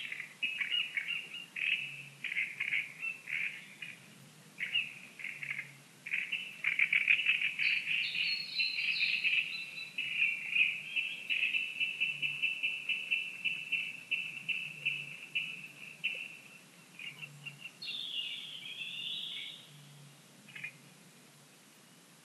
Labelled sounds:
Water Rail (Rallus aquaticus)
- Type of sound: song